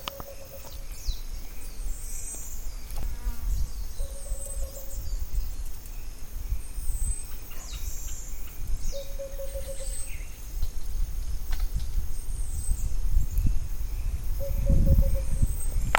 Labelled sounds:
Mindanao Brown Dove (Phapitreron brunneiceps)
- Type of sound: call
- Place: Compostela Valley Mountains Mindanao, Philippines
- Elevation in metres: 1300
- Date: 2015-03-16 13:00